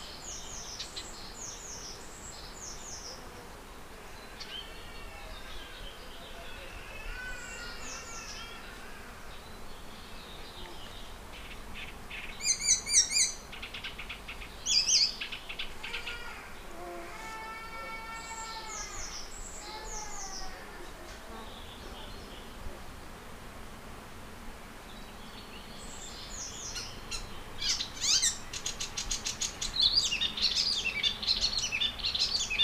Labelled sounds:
Icterine Warbler (Hippolais icterina)
- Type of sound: song